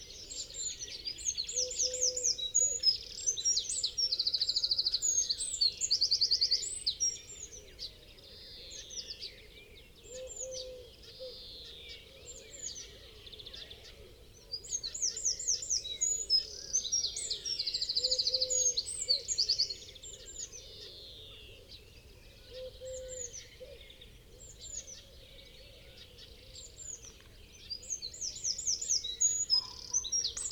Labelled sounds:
Eurasian Wren (Troglodytes troglodytes)
- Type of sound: song